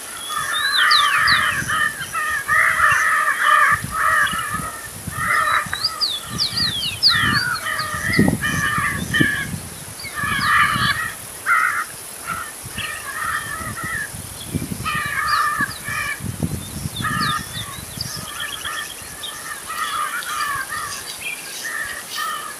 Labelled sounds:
Lear's Macaw (Anodorhynchus leari)
- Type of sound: flight call, song
- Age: adult
- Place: Euclides da Cunha, Bahia, Brazil
- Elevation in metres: 550
- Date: 2022-01-09 10:57